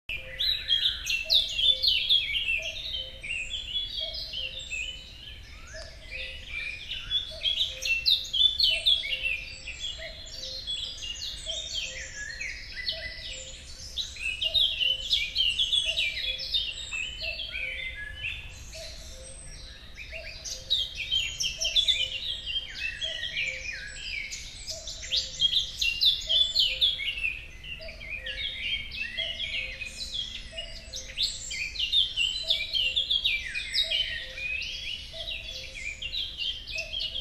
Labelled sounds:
Eurasian Blackcap (Sylvia atricapilla)
- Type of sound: song
- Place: Dahme-Spreewald (near Heidesee), Brandenburg, Germany
- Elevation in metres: 30
- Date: 2016-06-15 04:05